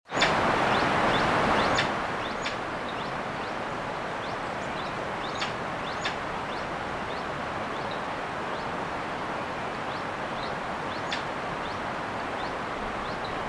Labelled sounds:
Sickle-winged Guan (Chamaepetes goudotii)
- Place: Área La Ceja/Toche, Colombia
- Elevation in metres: 2800
- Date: 1998-06-10